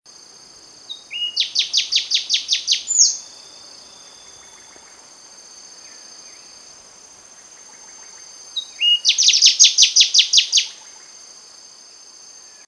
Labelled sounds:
Cinnamon Bracken Warbler (Bradypterus cinnamomeus)
- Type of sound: song
- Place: Ruhija, Bwindi Impenetrable Forest, Kisoro, Western Region, Uganda
- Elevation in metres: 2400
- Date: 2012-09-07 15:00
- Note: I think this Cinnamon Bracken Warbler however another bradypterus type warbler, possibly Evergreen Forest Warbler, was also seen in the same area. Neither bird were calling when seen - see the other two cuts from the same location. see XC113441 & XC113442